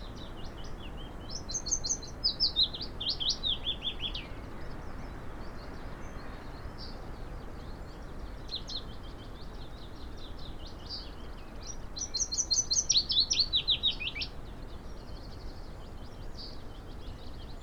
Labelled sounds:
Willow Warbler (Phylloscopus trochilus)
- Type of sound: song